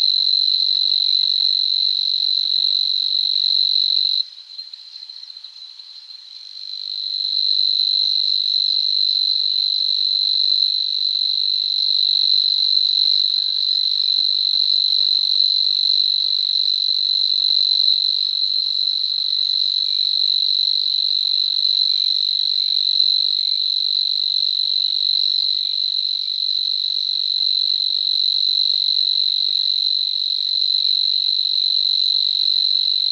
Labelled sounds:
Savi's Warbler (Locustella luscinioides)
- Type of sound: song